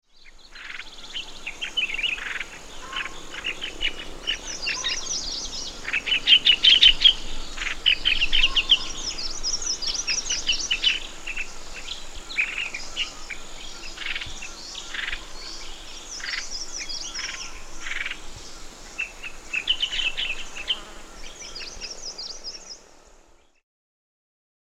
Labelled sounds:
Brown-breasted Bulbul (Pycnonotus xanthorrhous)
- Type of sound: call
- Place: Sapa, Vietnam
- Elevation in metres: 1600